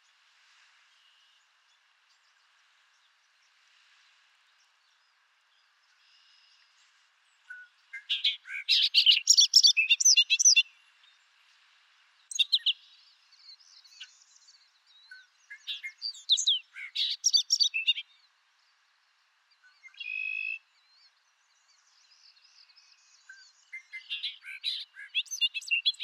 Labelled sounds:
Bobolink (Dolichonyx oryzivorus)
- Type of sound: song